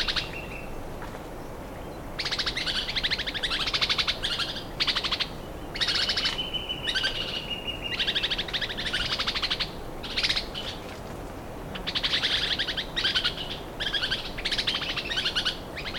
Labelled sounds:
Western Fire-eye (Pyriglena maura)